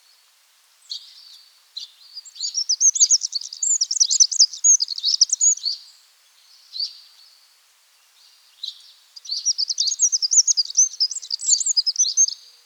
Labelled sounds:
Eurasian Wren (Troglodytes troglodytes)
- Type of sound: song